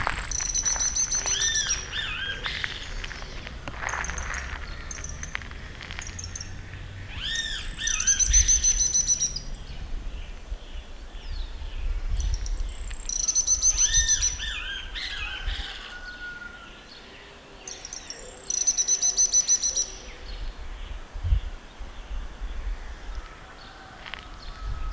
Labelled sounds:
Tufted Tit-Spinetail (Leptasthenura platensis)
- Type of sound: song
- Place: Mina Clavero, Córdoba, Argentina
- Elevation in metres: 900
- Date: 2021-10-09 6:28
- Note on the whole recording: Calles de Mina Clavero. (1 km al E del Arroyo los Sauces)